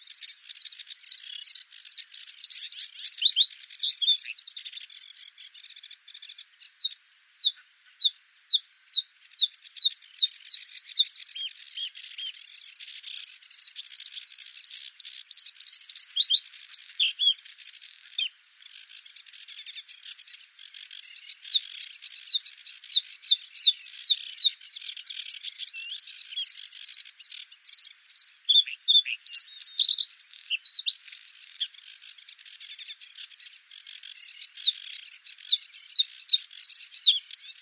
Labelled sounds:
Bluethroat (Luscinia svecica)
- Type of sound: song